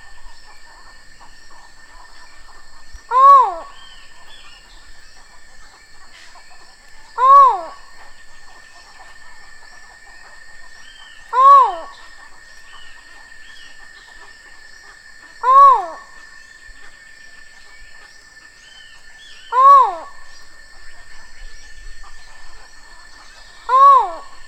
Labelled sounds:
Collared Forest Falcon (Micrastur semitorquatus)
- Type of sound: song